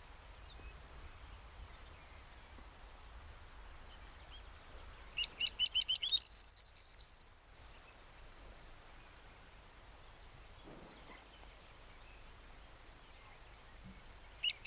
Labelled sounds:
Corn Bunting (Emberiza calandra)
- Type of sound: song